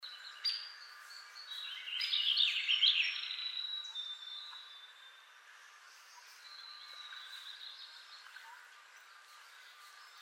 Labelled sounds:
Purple Finch (Haemorhous purpureus)
- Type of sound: song
- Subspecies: purpureus
- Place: Stewart, British Columbia, Canada
- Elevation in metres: 20
- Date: 2014-06-24 11:20
- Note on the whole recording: 3rd recording of this individual; purpureus based on distributional publications; rare toward this NW corner of its range; in response to playback; singing from the top of a tall conifer; response to playback (first recording natural); good recordings of songs (second half of recording is better), but messy background